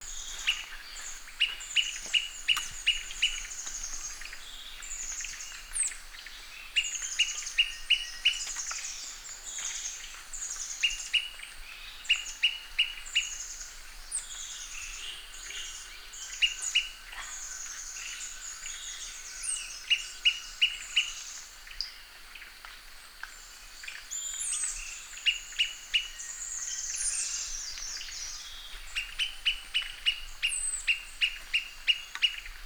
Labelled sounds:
Smoke-colored Pewee (Contopus fumigatus)
- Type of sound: song
- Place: Vía a las Cascadas, Mindo, Pichincha, Ecuador
- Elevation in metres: 1300
- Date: 2023-11-13 06:11